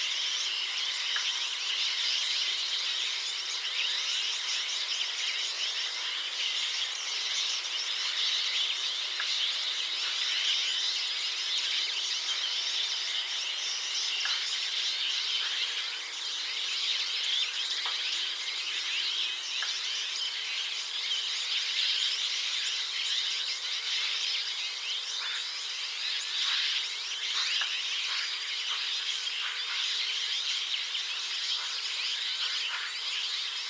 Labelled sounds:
Twite (Linaria flavirostris)